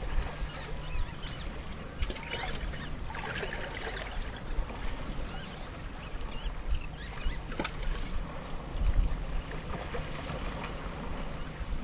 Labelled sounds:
Surfbird (Calidris virgata)
- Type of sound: call